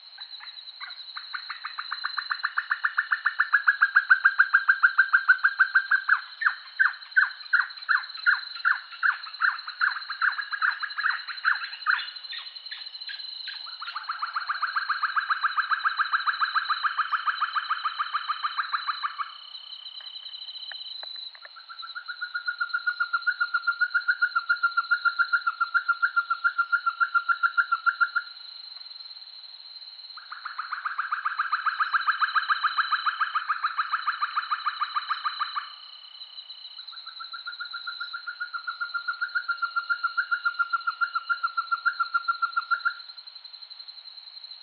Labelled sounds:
Pacific Pygmy Owl (Glaucidium peruanum)
- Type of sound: song
- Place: Quebrada Frejolillo - Piura, Peru
- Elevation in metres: 500
- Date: 2015-07-07 05:00